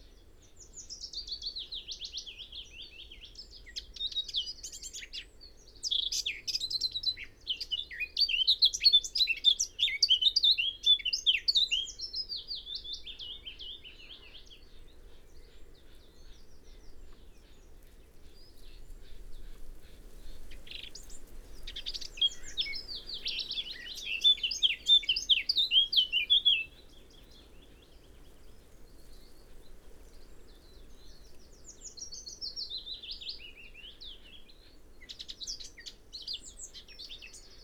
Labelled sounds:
Eurasian Blackcap (Sylvia atricapilla)
- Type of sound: song